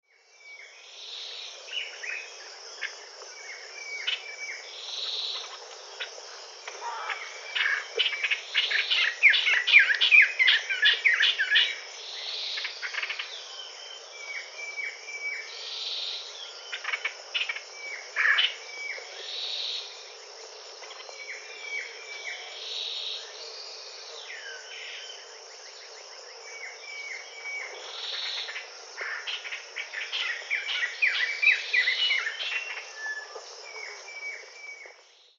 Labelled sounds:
Cabanis's Greenbul (Phyllastrephus cabanisi)
- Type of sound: song
- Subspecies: sucosus
- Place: Gwassi Hills (western foothills), Nyanza, Kenya
- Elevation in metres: 1100
- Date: 2015-10-31 09:00